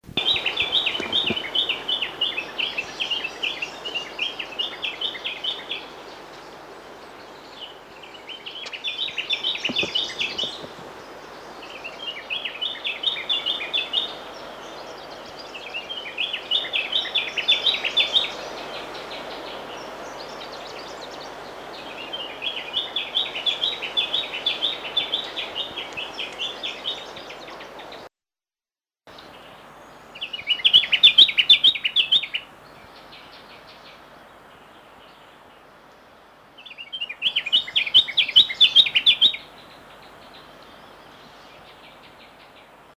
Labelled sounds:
Dark Newtonia (Newtonia amphichroa)
- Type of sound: song
- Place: Mantadia trail, Mantadia NP, Toamasina Prov., Madagascar
- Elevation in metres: 1000
- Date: 2001-11-16